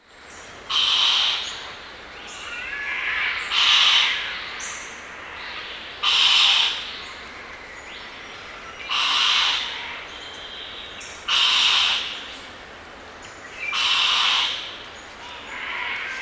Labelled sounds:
Satin Bowerbird (Ptilonorhynchus violaceus)
- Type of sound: call
- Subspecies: violaceus
- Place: Nightcap National Park (near Nightcap), New South Wales, Australia
- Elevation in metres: 460
- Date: 2015-05-29 07:00